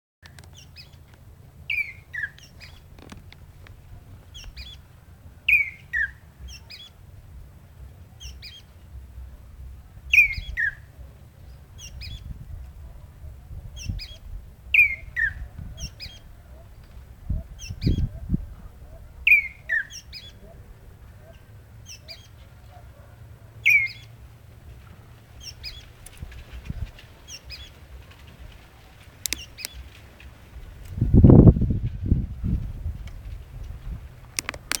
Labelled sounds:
Long-billed Wren (Cantorchilus longirostris)
- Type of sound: song
- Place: Gravado nas caatigas preservadas de Pão de Açúcar-Alagoas-Brasil, Brazil
- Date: 2012-03-11
- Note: Gravado nas caatigas preservadas de Pão de Açúcar-Alagoas-Brasil